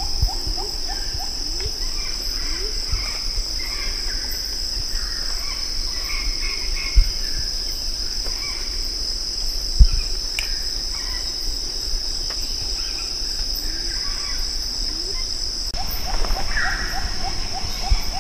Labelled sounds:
Amboyna Cuckoo-Dove (Macropygia amboinensis)
- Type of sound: song